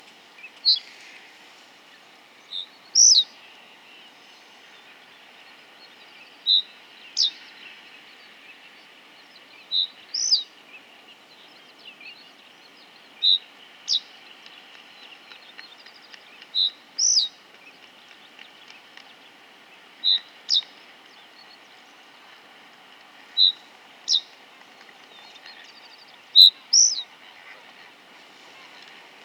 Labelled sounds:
Common Reed Bunting (Emberiza schoeniclus)
- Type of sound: imitation, song, simple song
- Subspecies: witherbyi
- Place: Arrondissement d'Arles (near Arles), Bouches-du-Rhône, Provence-Alpes-Côte d'Azur, France
- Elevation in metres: 0
- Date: 2023-03-31 08:30